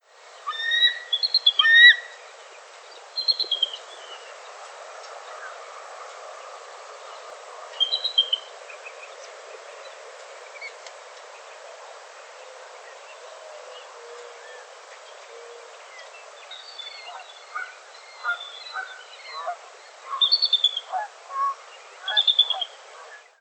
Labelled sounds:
Bald Eagle (Haliaeetus leucocephalus)
- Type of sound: call
- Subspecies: washingtoniensis
- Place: United States Goshen, Bingham County, Idaho, United States
- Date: 2011-05-28 20:32